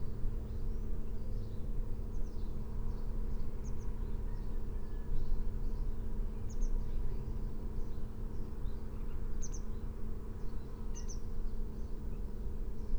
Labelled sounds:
Grey Wagtail (Motacilla cinerea)
- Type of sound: flight call
- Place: Minnertsga, Waadhoeke, Friesland, Netherlands
- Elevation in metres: 0
- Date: 2024-03-20 07:30